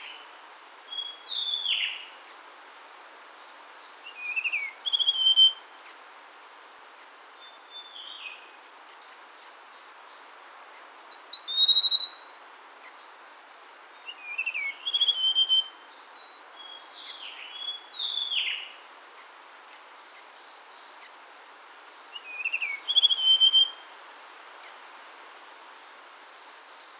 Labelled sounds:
Mountain Tailorbird (Phyllergates cucullatus)
- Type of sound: song